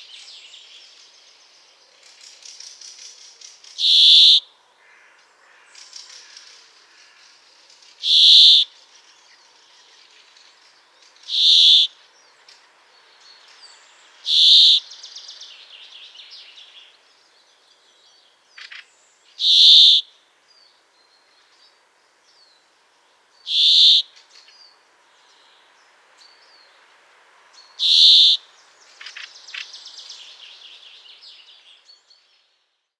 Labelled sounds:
Brambling (Fringilla montifringilla)
- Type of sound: song